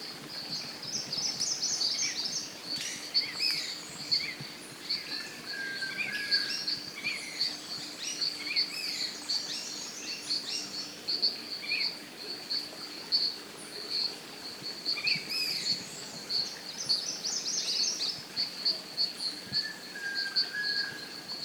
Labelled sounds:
Dusky-capped Flycatcher (Myiarchus tuberculifer)